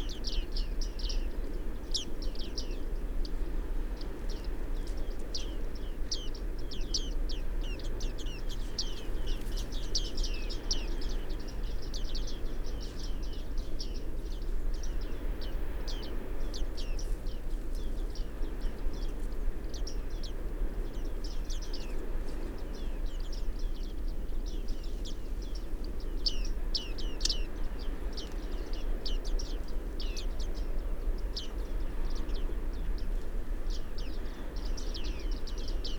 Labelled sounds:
Bearded Reedling (Panurus biarmicus)
- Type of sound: call